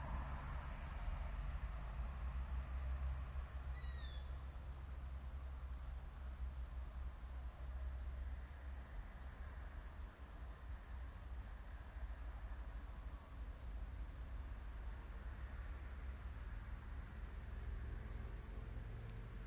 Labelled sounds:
Long-eared Owl (Asio otus)
- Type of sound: begging call